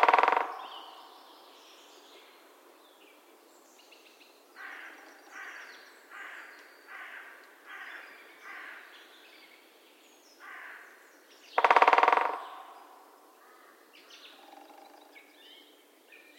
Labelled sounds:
Great Spotted Woodpecker (Dendrocopos major)
- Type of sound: drumming